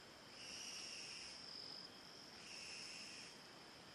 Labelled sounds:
Snethlage's Tody-Tyrant (Hemitriccus minor)
- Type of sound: song
- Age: adult
- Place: Trilha do rio - Flona de Carajás - Parauapebas, Pará, Brazil
- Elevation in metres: 150
- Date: 2023-09-07 9:57
- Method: in the hand